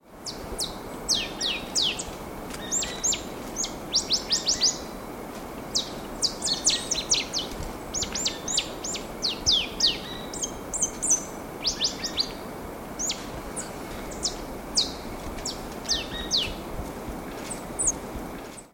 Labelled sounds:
Merida Brushfinch (Atlapetes meridae)
- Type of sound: song
- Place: La Mucuy, Sierra Nevada NP, Merida, Venezuela
- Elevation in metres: 1700
- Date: 2012-12-01 00:00